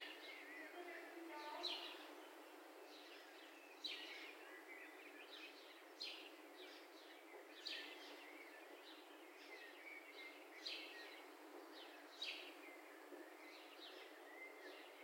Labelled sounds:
House Sparrow (Passer domesticus)
- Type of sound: call, song
- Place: Bobingen / Schwettinger -in Bayern, Germany
- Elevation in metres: 516
- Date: 2021-05-16